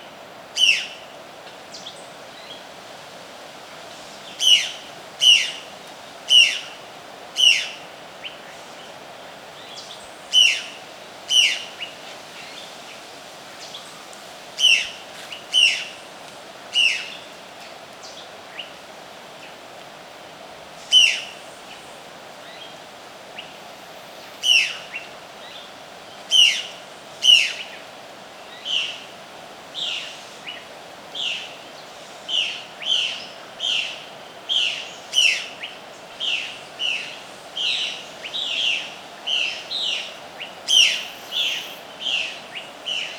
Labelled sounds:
Violaceous Jay (Cyanocorax violaceus)
- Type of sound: call